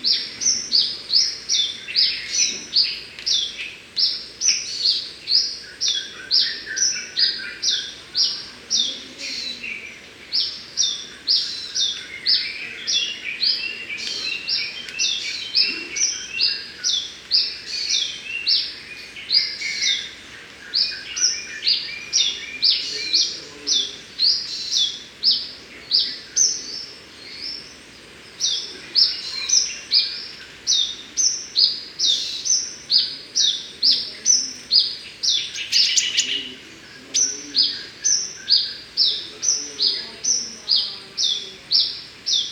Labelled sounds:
Brown-throated Sunbird (Anthreptes malacensis)